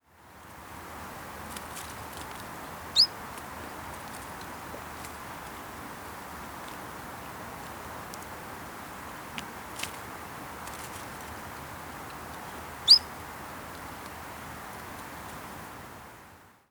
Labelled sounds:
Common Chiffchaff (Phylloscopus collybita)
- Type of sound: call
- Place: Gemeinde Schlins (near Schlins), Feldkirch, Vorarlberg, Austria
- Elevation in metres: 500
- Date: 2022-10-02 14:00